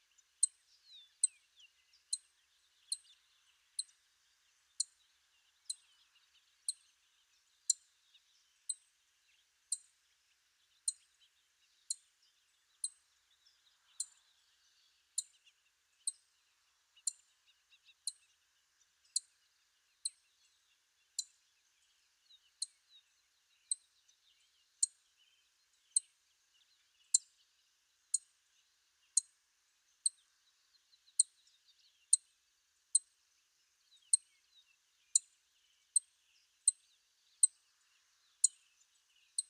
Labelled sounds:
Striped Sparrow (Oriturus superciliosus)
- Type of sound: alarm call